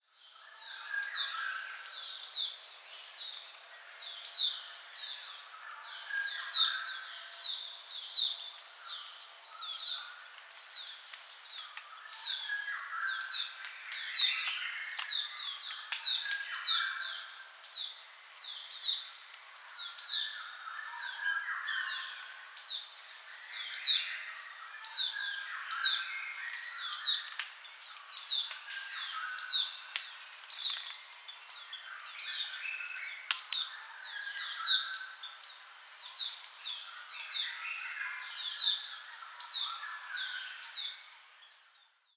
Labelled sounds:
Swinhoe's White-eye (Zosterops simplex)
- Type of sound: call
- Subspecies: erwini
- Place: Pulau Ubin, near Noordin, Singapore
- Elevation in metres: 20
- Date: 2021-07-22 07:30